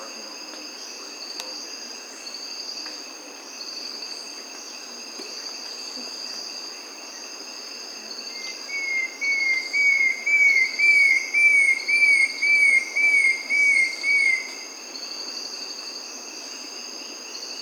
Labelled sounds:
Black-throated Antshrike (Frederickena viridis)
- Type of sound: song